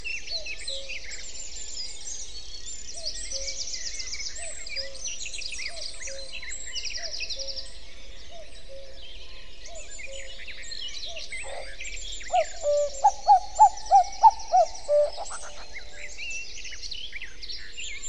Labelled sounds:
Common Cuckoo (Cuculus canorus)
- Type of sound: song
- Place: Bishops Wood, near Chipnall, Shropshire/Staffordshire, England, United Kingdom
- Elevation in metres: 140
- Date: 2020-05-09 05:00